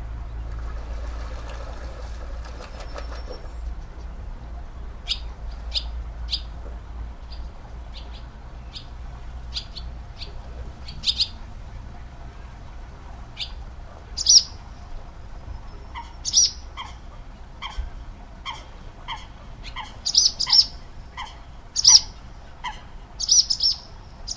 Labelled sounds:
Barn Swallow (Hirundo rustica)